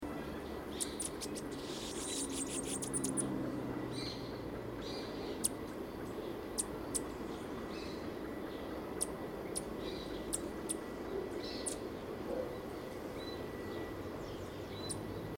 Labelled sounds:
Bananaquit (Coereba flaveola)
- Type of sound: call
- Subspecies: barbadensis
- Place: Oistins, Christ Church, Barbados
- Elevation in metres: 10
- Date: 2019-08-25 08:00